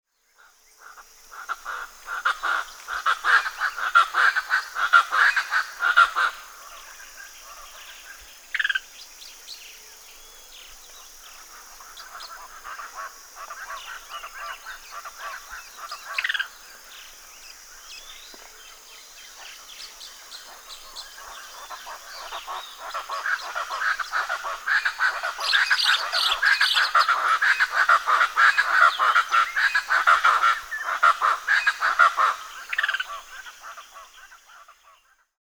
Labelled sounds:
Speckled Chachalaca (Ortalis guttata)
- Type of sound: canto
- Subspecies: guttata
- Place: Ramal do Noca, Brazil
- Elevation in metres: 200
- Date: 2018-07-16 09:30